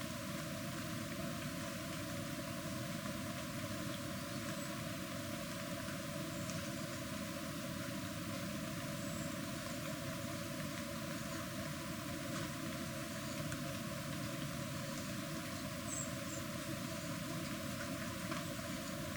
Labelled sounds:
Common Blackbird (Turdus merula)